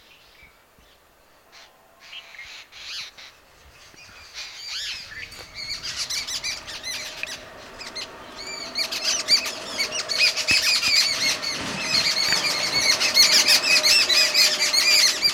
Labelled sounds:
Jungle Babbler (Argya striata)